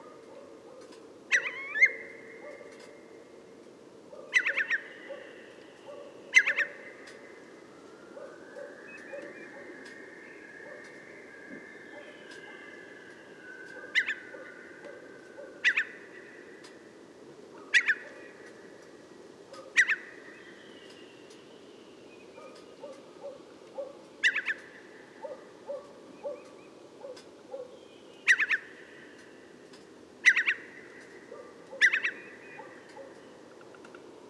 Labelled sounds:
Eurasian Curlew (Numenius arquata)
- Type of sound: alarm call